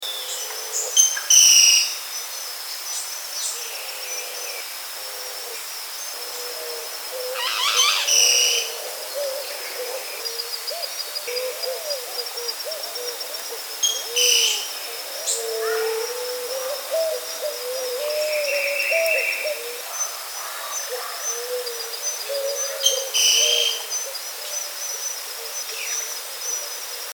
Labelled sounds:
Drab-breasted Bamboo Tyrant (Hemitriccus diops)
- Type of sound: song
- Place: campo mourao, paraná, Brazil
- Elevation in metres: 630
- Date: 2012-09-01